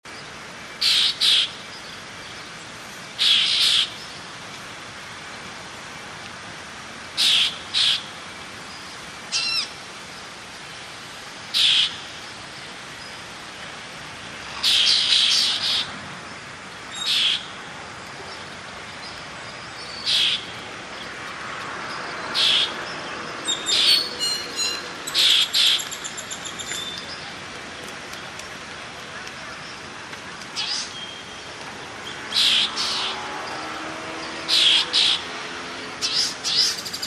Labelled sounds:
Palmchat (Dulus dominicus)
- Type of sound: call
- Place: Playa Bávaro, Punta Cana, Dominican Republic
- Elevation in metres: 2
- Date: 2012-06-10 06:00